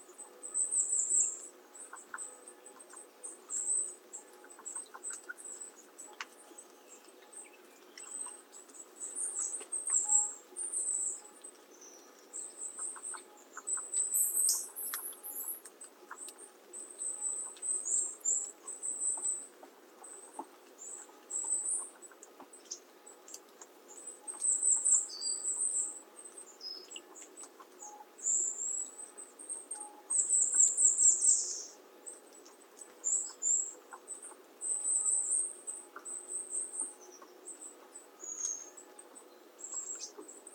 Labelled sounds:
Common Firecrest (Regulus ignicapilla)